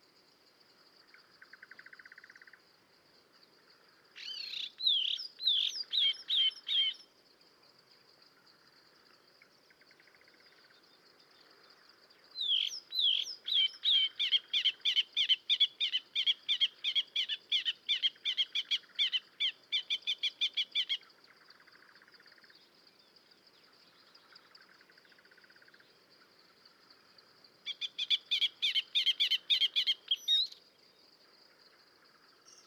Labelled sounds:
Littoral Rock Thrush (Monticola imerina)
- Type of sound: song